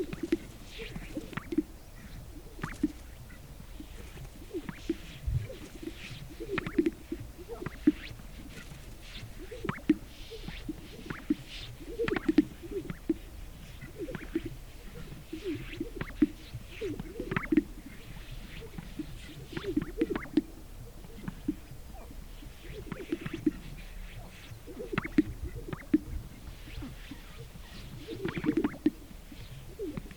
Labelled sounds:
Sage Grouse (Centrocercus urophasianus)
- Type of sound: song